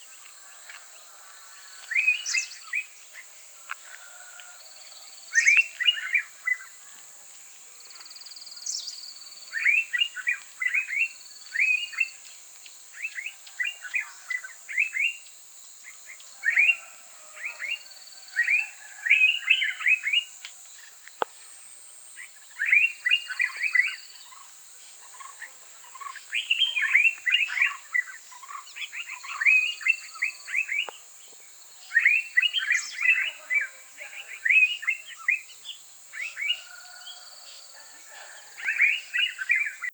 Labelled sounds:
Yellow-browed Bulbul (Acritillas indica)
- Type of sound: call